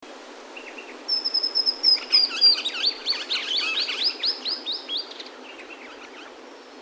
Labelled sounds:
Rufous Treecreeper (Climacteris rufus)
- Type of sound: song
- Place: Dryandra Woodland, WA, Australia
- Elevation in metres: 350
- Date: 2009-10-21